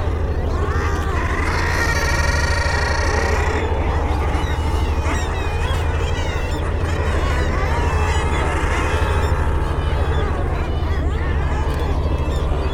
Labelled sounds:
Common Murre (Uria aalge)